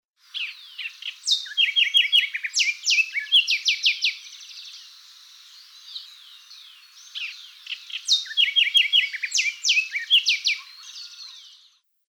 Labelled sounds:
House Wren (Troglodytes aedon)
- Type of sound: song
- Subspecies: columbae
- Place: Colombia Humedal Laguna del Neuta, Soacha, Cundinamarca, Colombia
- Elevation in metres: 2600
- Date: 2003-05-24